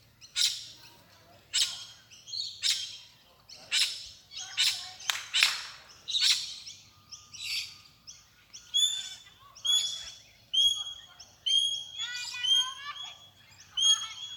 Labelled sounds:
Australian King Parrot (Alisterus scapularis)
- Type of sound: call, some background people noise
- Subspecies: scapularis
- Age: adult
- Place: Aspley, Brisbane City, Queensland, Australia
- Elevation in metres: 30
- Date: 2020-05-31 10:37